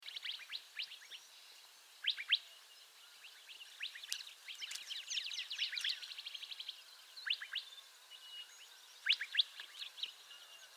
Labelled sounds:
Curve-billed Thrasher (Toxostoma curvirostre)
- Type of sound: call
- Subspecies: celsum
- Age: adult
- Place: Leslie Canyon National Wildlife Refuge, Cochise County, Arizona, United States
- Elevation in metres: 1400
- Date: 2022-09-06 05:32
- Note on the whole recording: not seen; outer desert slope of LCNWR; Chiricahua celsum; louder toward the end